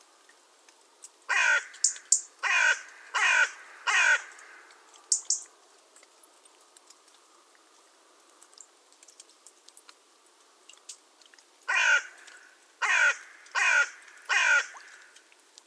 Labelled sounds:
Hooded Crow (Corvus cornix)
- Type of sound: call